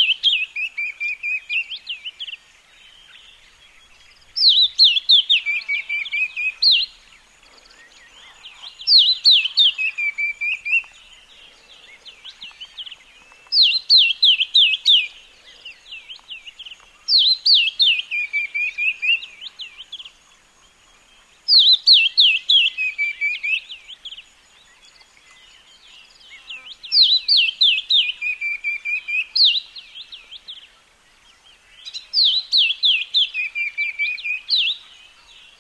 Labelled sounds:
White-browed Scrub Robin (Cercotrichas leucophrys)
- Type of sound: song